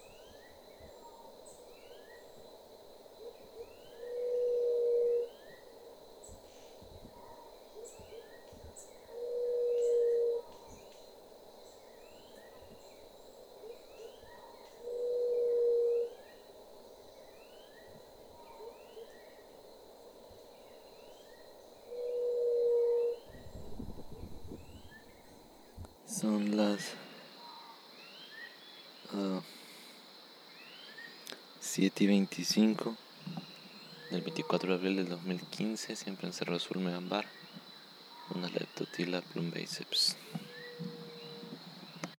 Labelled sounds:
Grey-chested Dove (Leptotila cassinii)
- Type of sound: call